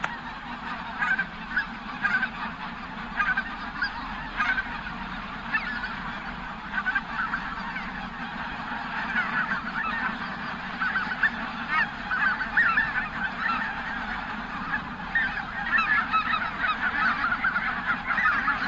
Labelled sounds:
Greater White-fronted Goose (Anser albifrons)
- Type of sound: call